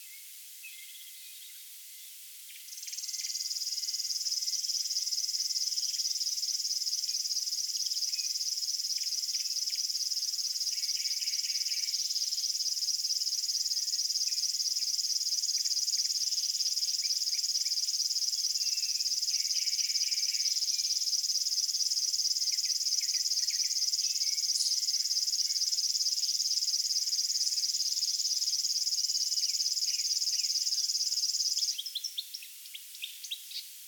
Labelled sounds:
River Warbler (Locustella fluviatilis)
- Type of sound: song